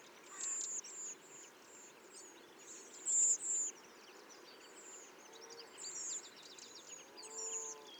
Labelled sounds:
Redwing (Turdus iliacus)
- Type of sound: flight call
- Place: La Hague, Manche, Normandie, France
- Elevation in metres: 80
- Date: 2020-10-12 09:00
- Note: Migrateurs